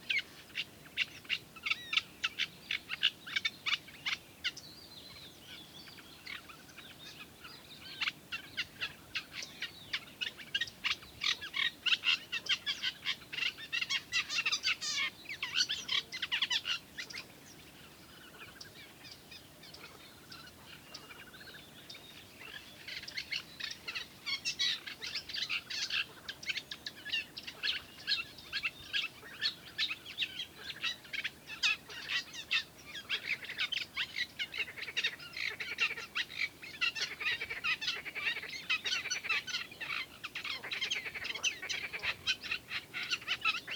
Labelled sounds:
Eurasian Reed Warbler (Acrocephalus scirpaceus)
- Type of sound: song